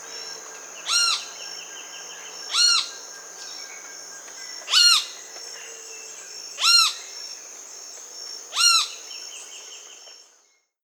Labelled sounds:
Great Kiskadee (Pitangus sulphuratus)
- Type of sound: call
- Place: Achiote Road, Colón Province, Panama
- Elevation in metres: 30
- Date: 2019-01-27 07:30